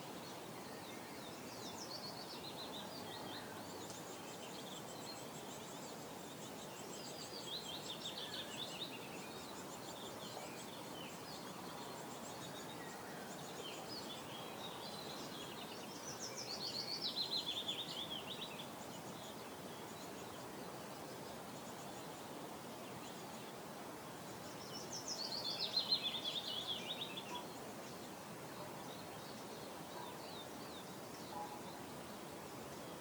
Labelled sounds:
Willow Warbler (Phylloscopus trochilus)
- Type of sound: song